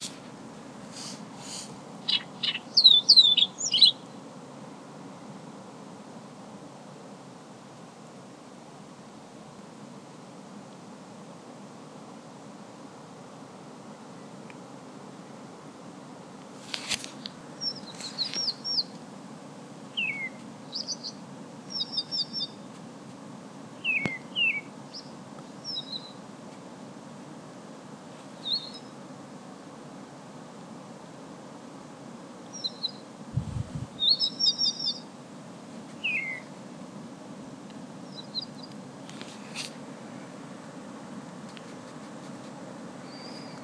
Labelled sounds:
Mocking Cliff Chat (Thamnolaea cinnamomeiventris)
- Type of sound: call
- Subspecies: cinnamomeiventris
- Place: Hoedspruit, Mopani, Limpopo, South Africa
- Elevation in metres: 1200
- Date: 2014-08-27 09:50